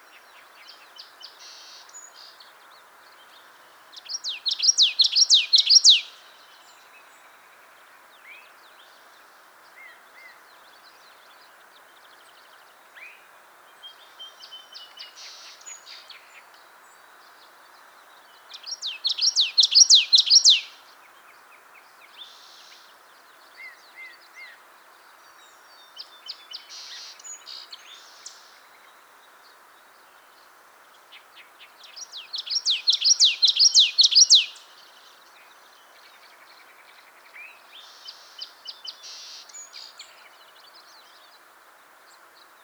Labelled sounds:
Common Yellowthroat (Geothlypis trichas)
- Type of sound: song